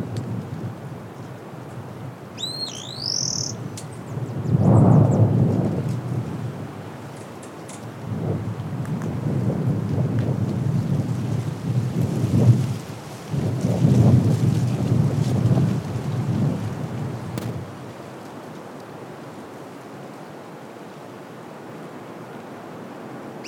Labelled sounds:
Golden-browed Chat-Tyrant (Silvicultrix pulchella)
- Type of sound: call